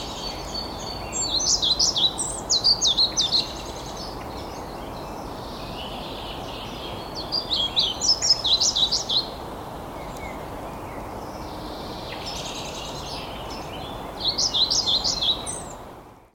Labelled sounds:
European Pied Flycatcher (Ficedula hypoleuca)
- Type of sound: song